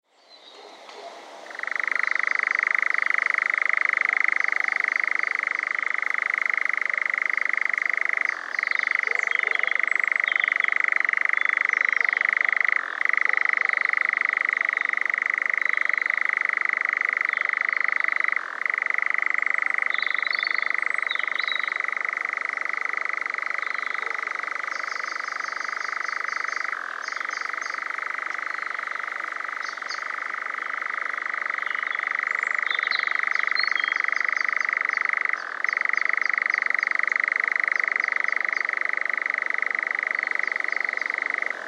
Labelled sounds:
European Nightjar (Caprimulgus europaeus)
- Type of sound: song
- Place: Punta dos Espiños, Carreirón, Arousa, Galicia, Spain
- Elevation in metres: 0
- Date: 2022-05-27 22:30